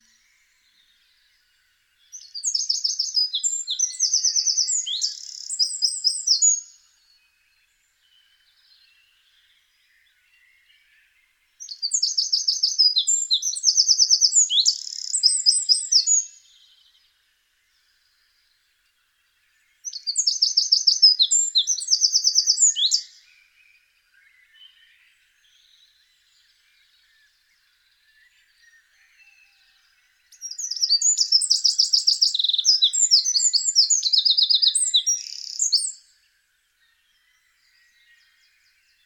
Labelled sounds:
Eurasian Wren (Troglodytes troglodytes)
- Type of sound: song
- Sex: male
- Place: Coutières, Deux-Sèvres, Nouvelle-Aquitaine, France
- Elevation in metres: 190
- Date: 2018-04-09 07:30
- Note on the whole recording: Tascam DR05 - Wildtronics parabole - Male 1